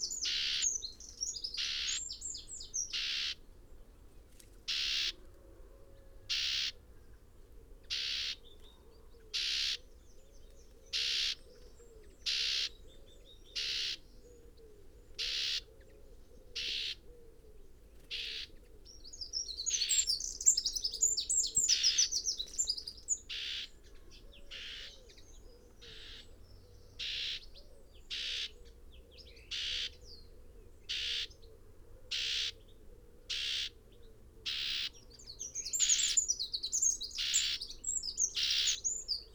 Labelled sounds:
Common Whitethroat (Curruca communis)
- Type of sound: call